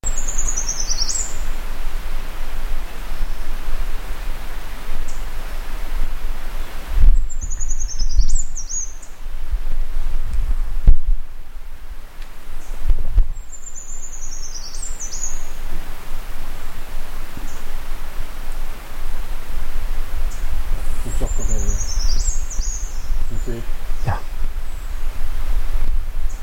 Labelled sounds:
Choco Vireo (Vireo masteri)
- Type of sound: song
- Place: Mashpi Road, Pichincha, Ecuador
- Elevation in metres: 1120
- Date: 2010-07-18 11:52
- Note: 4 song strophes